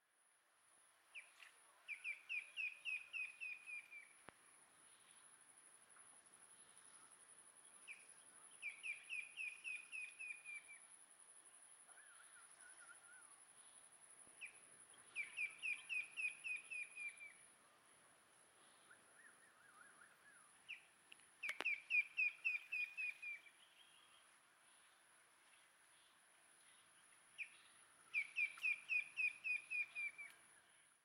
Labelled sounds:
Blue-breasted Kingfisher (Halcyon malimbica)
- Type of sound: song
- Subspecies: forbesi
- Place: Libassa Ecolodge, Margibi, Liberia
- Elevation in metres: 10
- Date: 2015-05-31 10:00